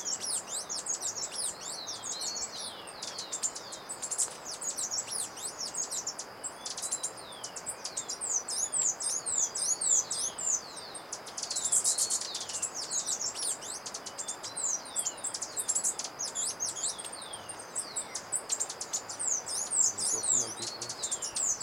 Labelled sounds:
Capped Conebill (Conirostrum albifrons)